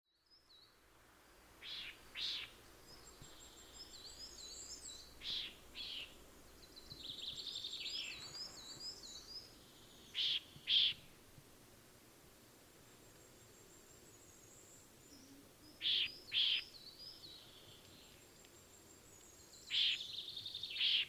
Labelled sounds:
Corsican Nuthatch (Sitta whiteheadi)
- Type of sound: call
- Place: Ghisoni, Haute-Corse, Corsica, France
- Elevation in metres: 1300
- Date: 2012-05-29 10:00